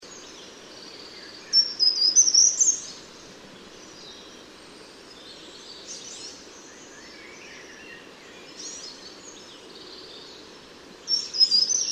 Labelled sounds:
Short-toed Treecreeper (Certhia brachydactyla)
- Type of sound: song
- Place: El Baix Llobregat (near Abrera), Barcelona, Catalunya, Spain
- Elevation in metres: 90
- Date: 2020-06-05 09:30